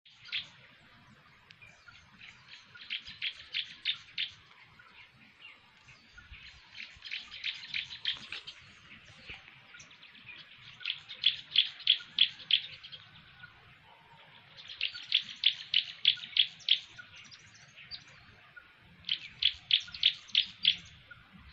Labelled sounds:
Grey-backed Camaroptera (Camaroptera brevicaudata)
- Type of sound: call
- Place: Mandegee farm, oloitoktok, Kenya
- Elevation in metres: 1500
- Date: 2020-12-30 9:19